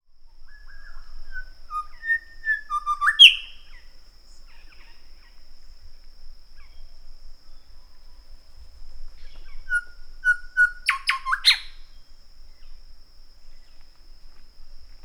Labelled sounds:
Rufous Shrikethrush (Colluricincla rufogaster)
- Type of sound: song
- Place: Djiru, Cassowary Coast Regional, Queensland, Australia
- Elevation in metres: 150
- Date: 2012-10-31 15:00